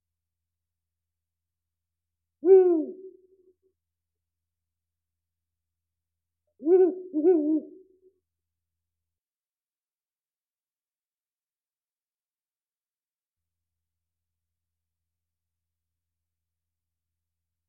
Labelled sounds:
Ural Owl (Strix uralensis)
- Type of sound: call